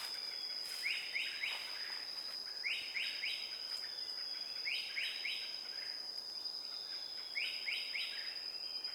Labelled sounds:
Dusky Long-tailed Cuckoo (Cercococcyx mechowi)
- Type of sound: song
- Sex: male
- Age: adult
- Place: Mbam et Djerem National Park, WCS research station for Chimpanzee studies, main camp, Cameroon
- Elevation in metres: 750
- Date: 2019-03-04 08:00
- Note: I heard a male on forest interior from canopy near a pair of Baeopogon indicator